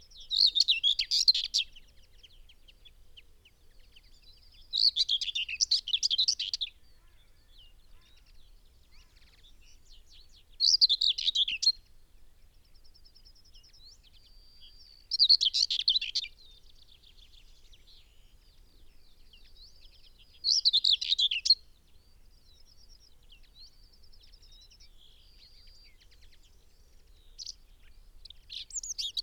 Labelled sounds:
Common Whitethroat (Curruca communis)
- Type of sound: song